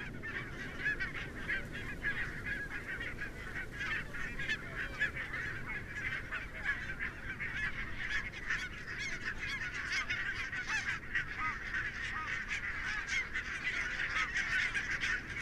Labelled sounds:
Barnacle Goose (Branta leucopsis)